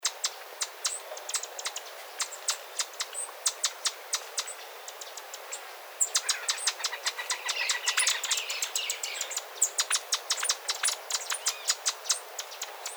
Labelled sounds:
Stripe-headed Sparrow (Peucaea ruficauda)
- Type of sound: song
- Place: Choluteca, Choluteca, Departamento de Choluteca, Honduras
- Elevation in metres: 60
- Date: 2020-01-17 07:30
- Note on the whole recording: Grabado con Olympus LS-P4 utilizando el maximo de zoom, se utilizo un windshield y se normalizo a -3dB en Adobe audition